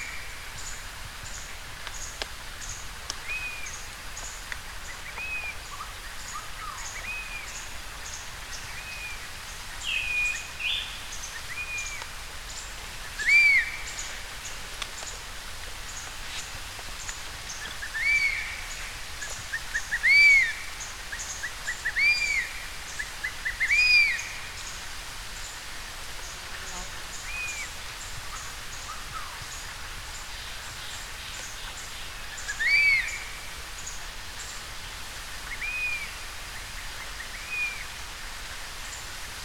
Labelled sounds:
Black Hawk-Eagle (Spizaetus tyrannus)
- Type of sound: ID certainty 100%. (Archiv. tape 332 side A track 28 seq. A)